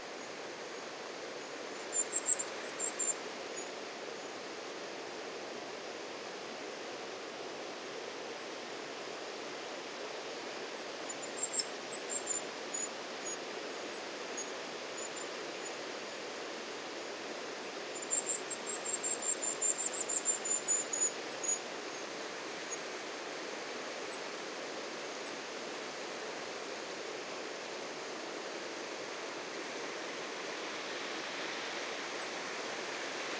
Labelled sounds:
White-throated Dipper (Cinclus cinclus)
- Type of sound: begging call, call
- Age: juvenile
- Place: Le Reposoir, Haute-Savoie, Auvergne-Rhône-Alpes, France
- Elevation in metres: 1000
- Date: 2020-06-09 10:00